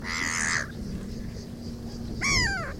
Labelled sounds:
Black-headed Gull (Chroicocephalus ridibundus)
- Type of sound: call, flight call
- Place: Bages, Aude, Occitanie, France
- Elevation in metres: 0
- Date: 2020-07-21 19:00